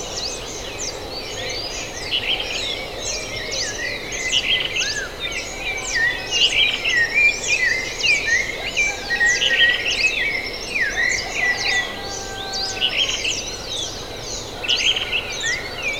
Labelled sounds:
Large Elaenia (Elaenia spectabilis)
- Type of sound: dawn song